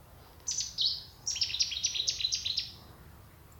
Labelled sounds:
Cetti's Warbler (Cettia cetti)
- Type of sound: song
- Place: Foz do Sousa e Covelo (near Foz do Sousa), Gondomar, Porto, Portugal
- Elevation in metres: 10
- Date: 2021-09-23 07:30